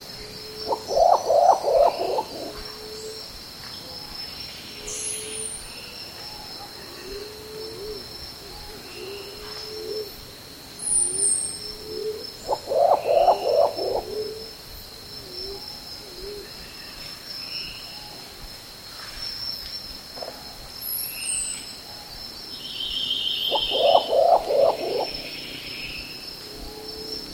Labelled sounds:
Oberholser's Fruit Dove (Ptilinopus gularis)
- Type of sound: call
- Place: Tambun, West Dumoga, North Sulawesi, Indonesia
- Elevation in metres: 160
- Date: 2014-09-15 09:30